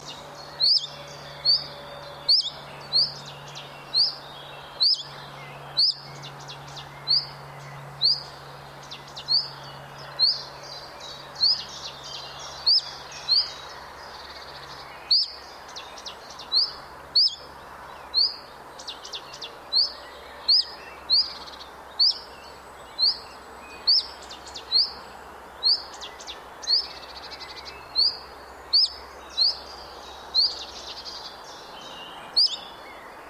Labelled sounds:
Common Chiffchaff (Phylloscopus collybita)
- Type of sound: call, sweeoo call
- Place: Winterswijk Ratum, Winterswijk, Gelderland, Netherlands
- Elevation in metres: 60
- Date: 2017-04-27 08:00